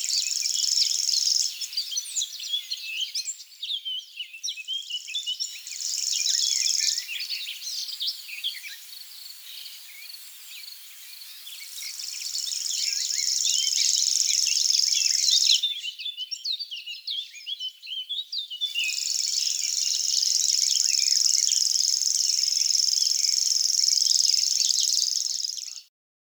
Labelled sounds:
Common Grasshopper Warbler (Locustella naevia)
- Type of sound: song